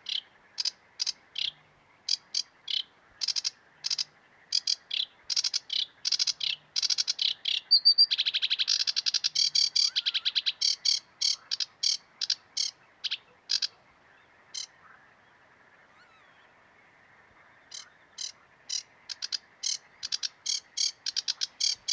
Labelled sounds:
Sedge Warbler (Acrocephalus schoenobaenus)